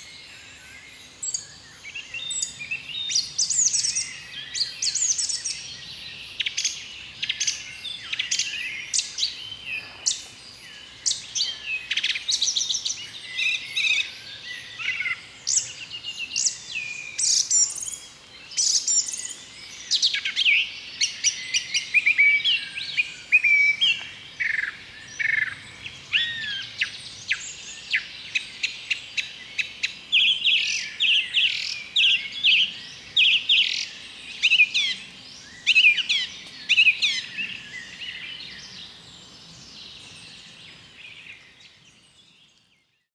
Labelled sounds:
Song Thrush (Turdus philomelos)
- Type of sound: song